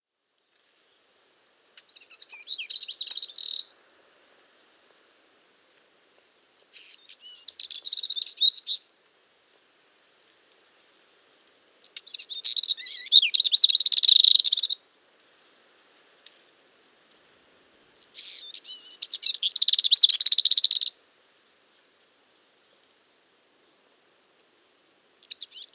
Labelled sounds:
Marmora's Warbler (Curruca sarda)
- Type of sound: song
- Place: Arrondissement de Calvi (near Palasca), Haute-Corse, Corse, France
- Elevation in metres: 190
- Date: 2021-06-22 13:30